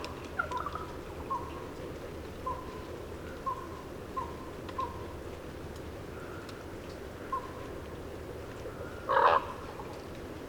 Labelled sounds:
Northern Raven (Corvus corax)
- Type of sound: call